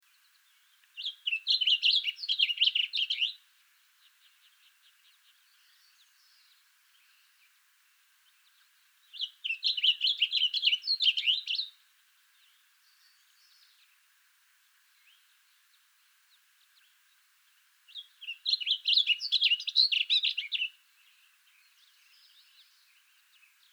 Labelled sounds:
Blue Grosbeak (Passerina caerulea)
- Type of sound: song
- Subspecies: interfusa
- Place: Upper Eagle Creek, Greenlee County, Arizona, United States
- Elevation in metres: 1600
- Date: 2020-05-27 05:10